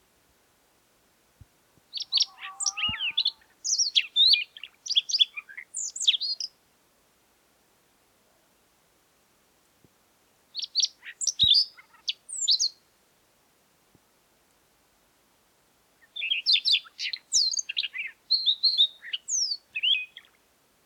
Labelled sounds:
Siberian Rubythroat (Calliope calliope)
- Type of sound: song